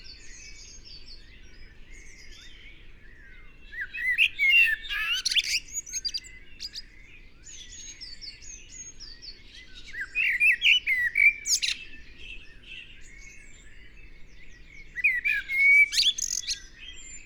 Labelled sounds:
Common Blackbird (Turdus merula)
- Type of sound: song